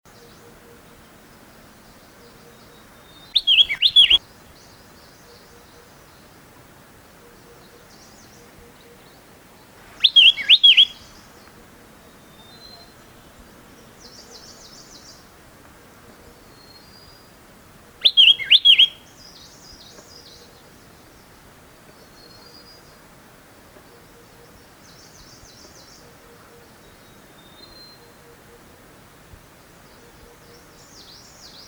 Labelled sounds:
Tawny-breasted Wren-Babbler (Spelaeornis longicaudatus)
- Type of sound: song
- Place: Mawkdok Viewpoint Trail, Duwansing Syiem Bridge, East Khasi Hills, Meghalaya, India
- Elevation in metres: 1880
- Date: 2017-04-15 11:30